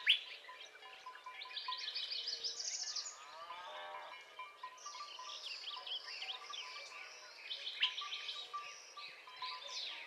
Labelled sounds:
Curve-billed Thrasher (Toxostoma curvirostre)
- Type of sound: call